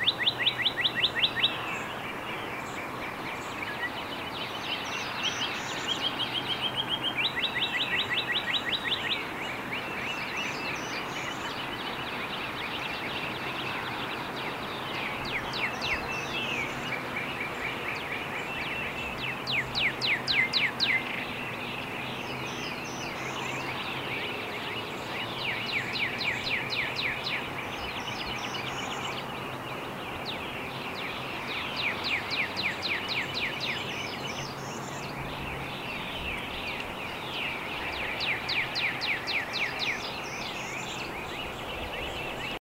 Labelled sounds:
Northern Cardinal (Cardinalis cardinalis)
- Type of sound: song